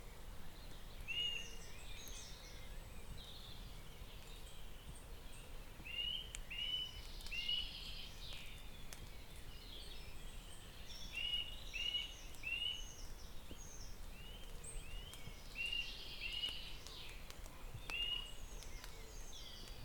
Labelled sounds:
Eurasian Nuthatch (Sitta europaea)
- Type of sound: song
- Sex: male
- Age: adult
- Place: Arrondissement de Quimper (near Scaër), Finistere, Brittany, France
- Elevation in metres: 180
- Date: 2023-04-28 07:56